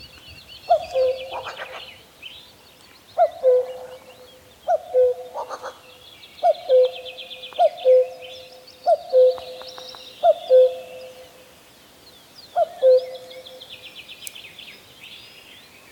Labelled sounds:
Common Cuckoo (Cuculus canorus)
- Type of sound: song
- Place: Kalmthout, Antwerpen, Vlaanderen, Belgium
- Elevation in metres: 20
- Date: 2020-05-12 00:00